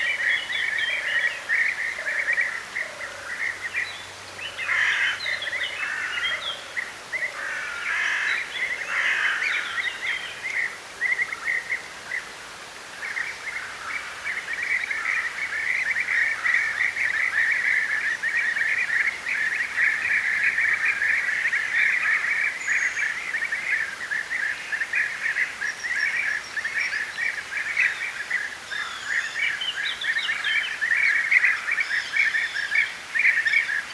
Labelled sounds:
European Bee-eater (Merops apiaster)
- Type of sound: song